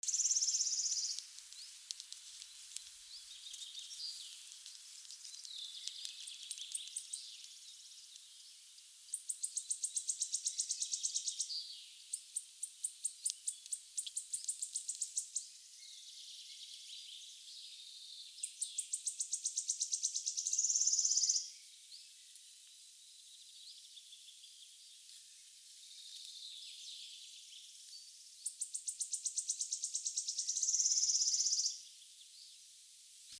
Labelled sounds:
Wood Warbler (Phylloscopus sibilatrix)
- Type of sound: song
- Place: Uelzen (near Himbergen), Niedersachsen, Germany
- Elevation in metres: 70
- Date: 2018-05-05 11:00